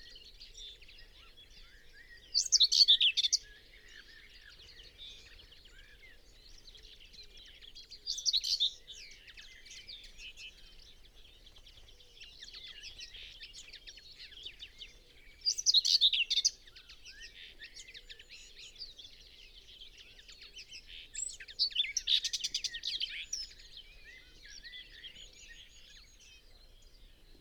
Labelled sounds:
Common Whitethroat (Curruca communis)
- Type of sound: song